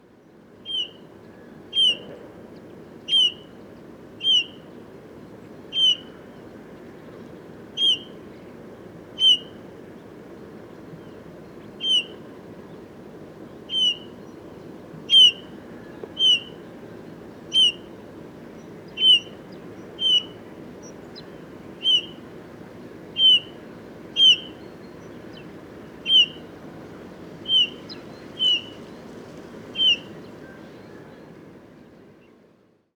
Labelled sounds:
Eurasian Bullfinch (Pyrrhula pyrrhula)
- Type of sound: call
- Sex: male
- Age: adult
- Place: Chassey, Côte-d'Or, Bourgogne-Franche-Comté, France
- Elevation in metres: 320
- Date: 2022-02-16 09:23